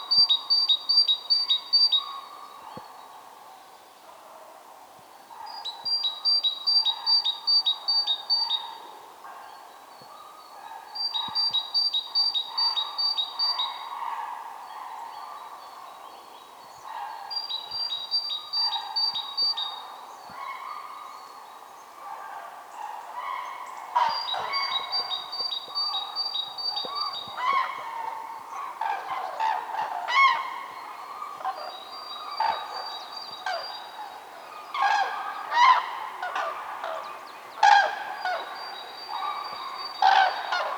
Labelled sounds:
Great Tit (Parus major)
- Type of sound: song